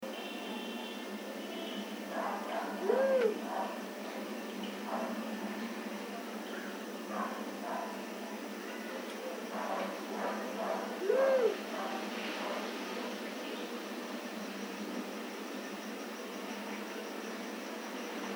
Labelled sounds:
Striped Owl (Asio clamator)
- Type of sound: song
- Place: Reserva Ecológica dos Petroleiros, Tinguá, Nova Iguaçu, RJ, Brazil
- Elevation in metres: 80
- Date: 2013-04-18 19:30